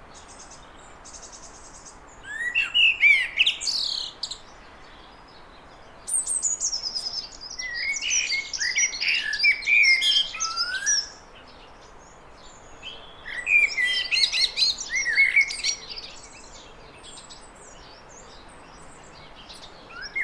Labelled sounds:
Common Blackbird (Turdus merula)
- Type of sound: song